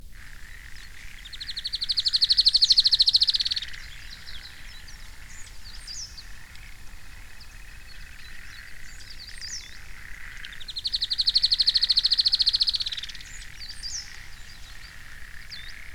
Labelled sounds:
Long-tailed Cinclodes (Cinclodes pabsti)
- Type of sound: ID certainty 100%. (Archiv. tape 380 side A track 17 seq. A)